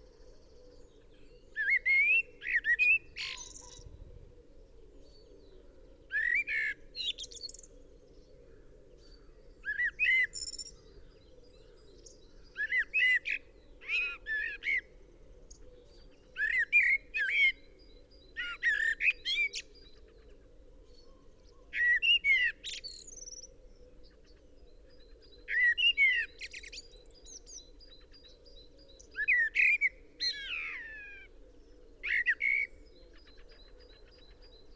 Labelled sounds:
Common Blackbird (Turdus merula)
- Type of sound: song